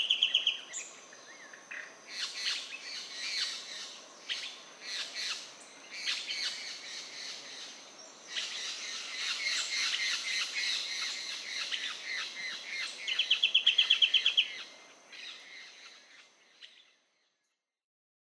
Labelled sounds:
Plain Parakeet (Brotogeris tirica)